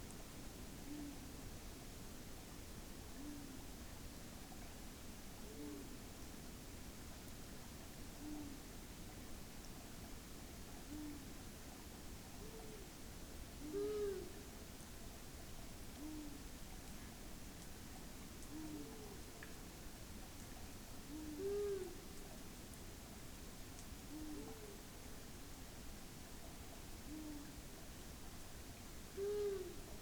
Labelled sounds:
Long-eared Owl (Asio otus)
- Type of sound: song